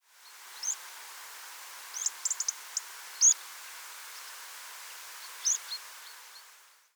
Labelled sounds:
European Rock Pipit (Anthus petrosus)
- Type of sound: flight call
- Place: Schiermonnikoog, Schiermonnikoog, Friesland, Netherlands
- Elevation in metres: 0
- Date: 2018-10-20 08:30